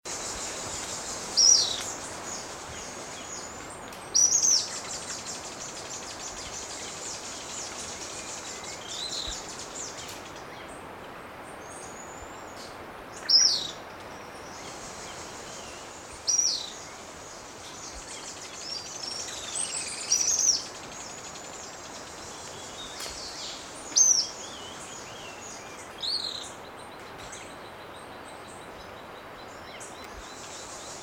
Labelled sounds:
White-banded Tyrannulet (Mecocerculus stictopterus)
- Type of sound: call?
- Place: Bosque Cachil, Peru
- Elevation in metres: 2500
- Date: 2010-07-09